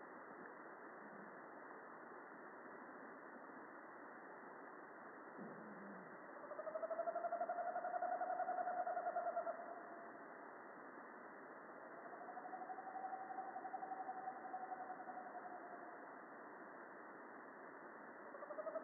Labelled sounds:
Long-tufted Screech Owl (Megascops sanctaecatarinae)
- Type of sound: song